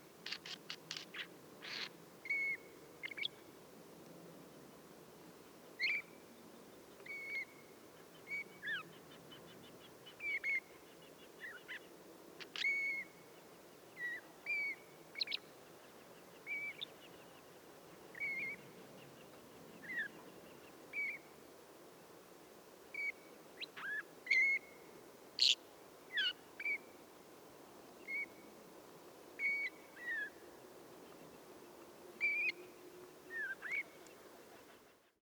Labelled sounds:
Great Grey Shrike (Lanius excubitor)